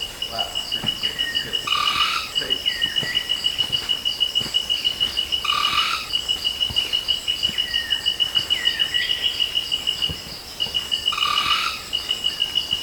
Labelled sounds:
Rufous-sided Broadbill (Smithornis rufolateralis)
- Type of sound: flight call
- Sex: male
- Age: adult
- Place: Kakum NP (walkway), Ghana
- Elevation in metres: 220
- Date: 2019-11-06 12:30
- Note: An adult performing its vertical display off a horizontal perch, roughly 5m high in the canopy